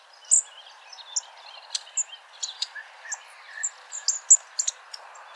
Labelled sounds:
Long-tailed Tit (Aegithalos caudatus)
- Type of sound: flight call
- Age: adult
- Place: Čížkov, Plzeň-jih, Plzeňský kraj, Czech Republic
- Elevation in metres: 600
- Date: 2021-05-08 08:30